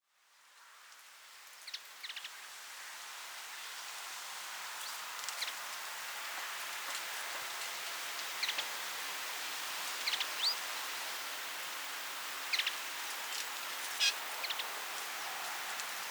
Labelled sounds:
Common Linnet (Linaria cannabina)
- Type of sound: call
- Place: Great Britain (near Goldcliff), Newport, Wales, United Kingdom
- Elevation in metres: 10
- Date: 2021-09-01 12:07